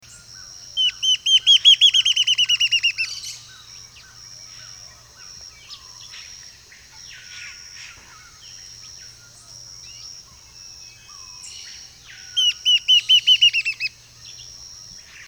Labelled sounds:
Duida Woodcreeper (Lepidocolaptes duidae)
- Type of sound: song
- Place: Yasuní Research Station, Parque Nacional Yasuní, Orellana, Ecuador
- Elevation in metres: 250
- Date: 2010-08-18 07:30